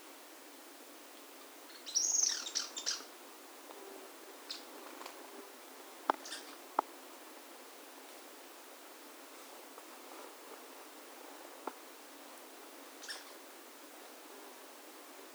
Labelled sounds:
Yellow-bellied Chat-Tyrant (Silvicultrix diadema)
- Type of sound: call